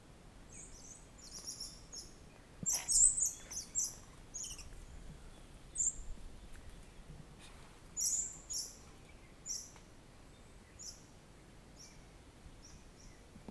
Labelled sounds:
Palm Lorikeet (Vini palmarum)
- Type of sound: call
- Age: adult
- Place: Espiritu Santo (near Nokowula), Sanma Province, Vanuatu
- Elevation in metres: 1400
- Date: 2021-08-28 7:31